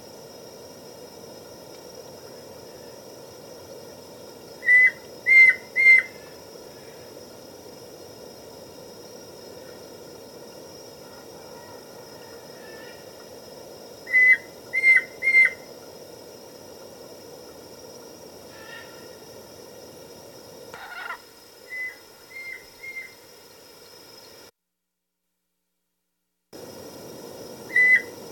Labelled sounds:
White-bellied Antpitta (Grallaria hypoleuca)